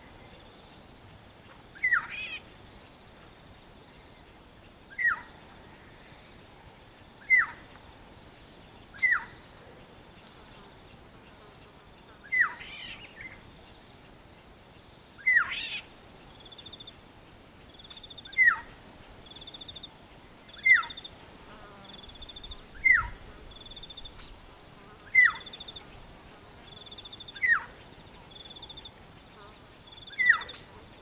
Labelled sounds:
Black-headed Oriole (Oriolus larvatus)